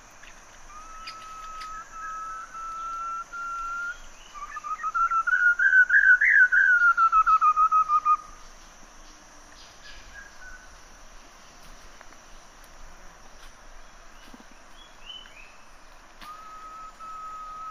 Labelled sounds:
Blue-shouldered Robin-Chat (Cossypha cyanocampter)
- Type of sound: song